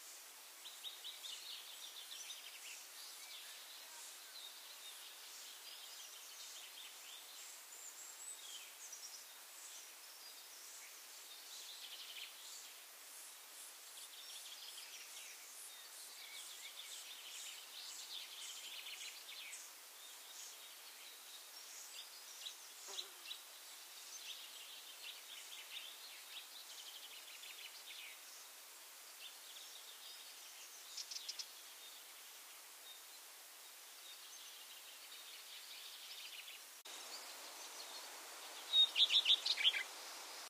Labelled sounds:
Common Redstart (Phoenicurus phoenicurus)
- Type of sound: begging call